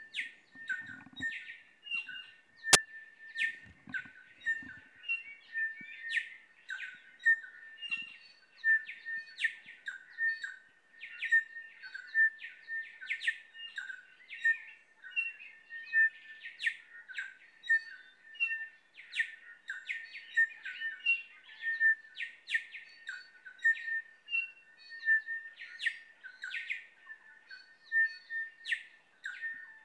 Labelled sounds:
New Zealand Bellbird (Anthornis melanura)
- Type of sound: song
- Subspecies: melanura
- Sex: male
- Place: Motuara Island, Marlborough, New Zealand
- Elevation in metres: 60
- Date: 2014-11-20 06:00
- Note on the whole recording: Dawn chorus of bellbird song. No amplification or editing made on recording. Conditions bright and clear